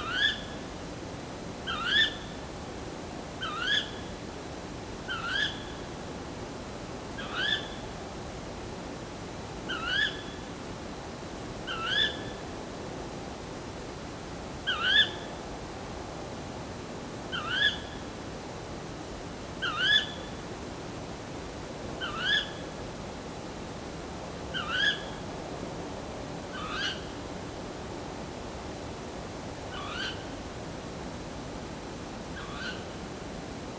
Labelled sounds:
Tawny Owl (Strix aluco)